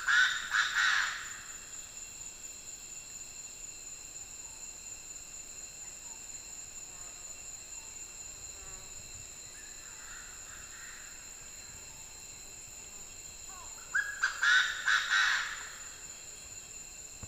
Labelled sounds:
Chinese Francolin (Francolinus pintadeanus)
- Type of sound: song